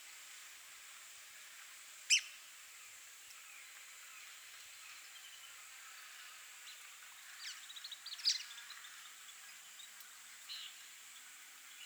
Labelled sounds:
Red-cockaded Woodpecker (Leuconotopicus borealis)